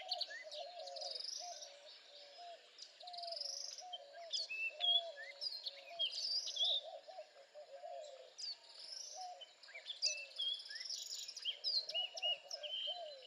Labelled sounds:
Orchard Oriole (Icterus spurius)
- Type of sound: song